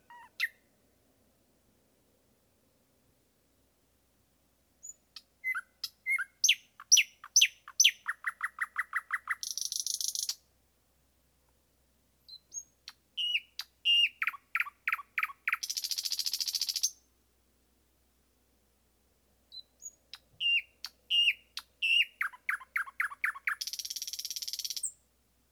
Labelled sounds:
Thrush Nightingale (Luscinia luscinia)
- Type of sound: song